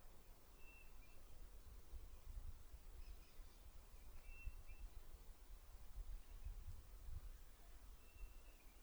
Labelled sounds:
White-bellied Nothura (Nothura boraquira)
- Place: Hotel Pedra dos Ventos Resort, Quixadá, Ceará, Brazil
- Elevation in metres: 280
- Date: 2021-01-10 15:00